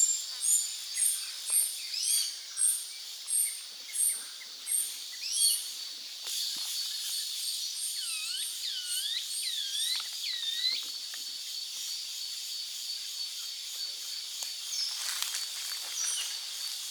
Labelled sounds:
Band-tailed Antwren (Myrmotherula urosticta)